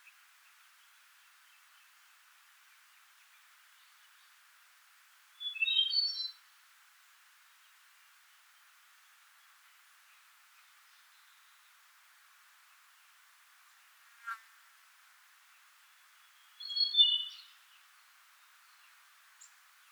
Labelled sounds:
White-tailed Robin (Myiomela leucura)
- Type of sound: song